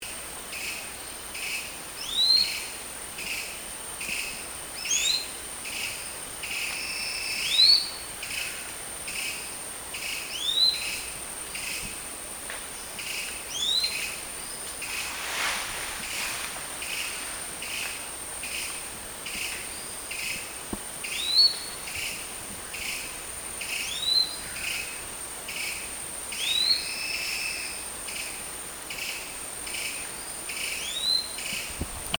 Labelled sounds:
Snow-capped Manakin (Lepidothrix nattereri)
- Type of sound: call, female?
- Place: Cristalino Jungle Lodge, Torre 1, Alta Floresta, State of Mato Grosso, Brazil
- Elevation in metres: 260
- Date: 2018-11-07 12:30